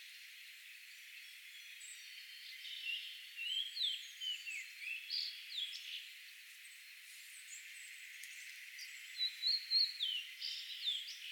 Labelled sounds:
Red Fox Sparrow (Passerella iliaca)
- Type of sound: song